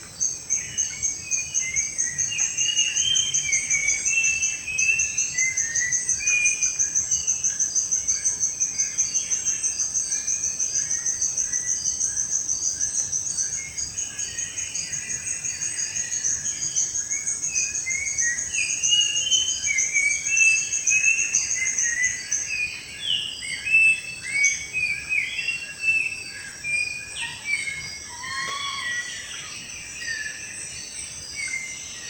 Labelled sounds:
Yellow-backed Oriole (Icterus chrysater)
- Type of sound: song
- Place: Pipeline Road, Soberania National Park, Panama
- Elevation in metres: 70
- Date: 2020-09-12 08:15